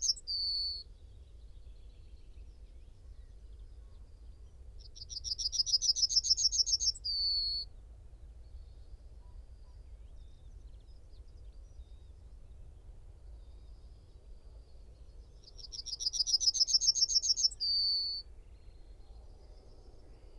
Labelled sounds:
Yellowhammer (Emberiza citrinella)
- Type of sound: song